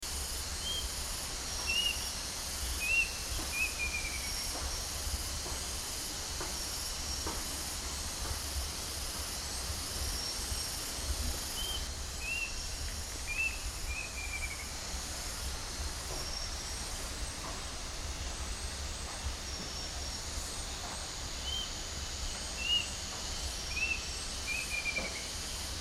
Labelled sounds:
Plaintive Cuckoo (Cacomantis merulinus)
- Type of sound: song
- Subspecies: lanceolatus
- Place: Tegallalang, Kabupaten Gianyar, Bali, Indonesia
- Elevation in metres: 500
- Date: 2017-09-26 10:00